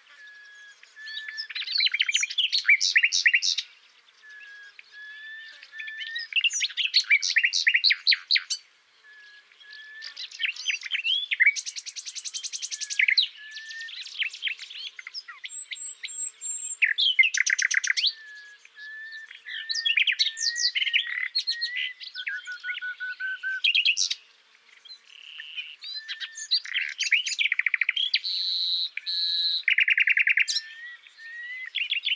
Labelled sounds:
Common Nightingale (Luscinia megarhynchos)
- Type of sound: song